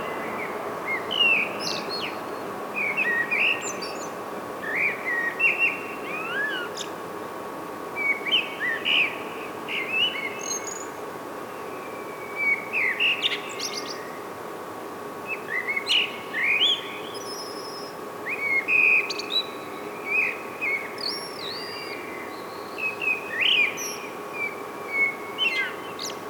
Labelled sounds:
Common Blackbird (Turdus merula)
- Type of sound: song